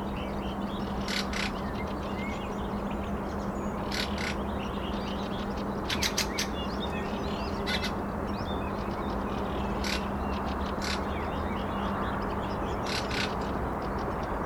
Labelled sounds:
Fieldfare (Turdus pilaris)